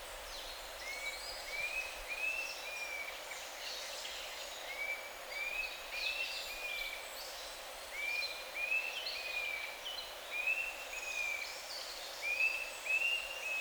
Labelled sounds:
Grey-hooded Attila (Attila rufus)
- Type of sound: song
- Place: Ilhabela, São Paulo, Brazil
- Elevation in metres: 190
- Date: 2013-11-21 14:30
- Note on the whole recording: Singing in the canopy of a dense forest